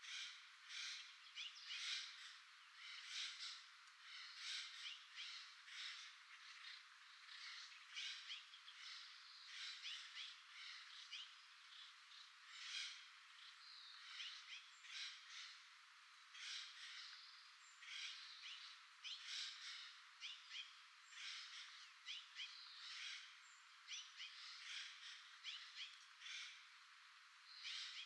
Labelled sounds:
Acorn Woodpecker (Melanerpes formicivorus)
- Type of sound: call